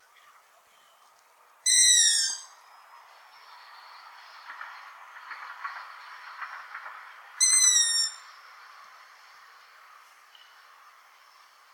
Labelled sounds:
Long-eared Owl (Asio otus)
- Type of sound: begging call
- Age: juvenile
- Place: Kreisfreie Stadt Köln (near Köln), Köln, Nordrhein-Westfalen, Germany
- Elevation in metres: 50
- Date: 2022-06-20 23:00